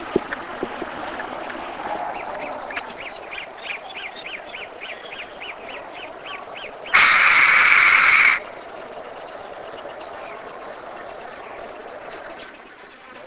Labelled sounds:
Harris's Hawk (Parabuteo unicinctus)
- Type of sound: call
- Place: Llanos - Hato El Cedral, Venezuela
- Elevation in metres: 50